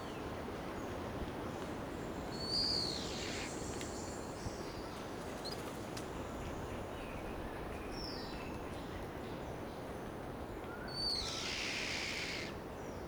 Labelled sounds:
Seychelles Magpie-Robin (Copsychus sechellarum)
- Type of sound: call
- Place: Cousin Island Special Reserve, Seychelles
- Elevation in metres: 20
- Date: 2022-01-23 09:00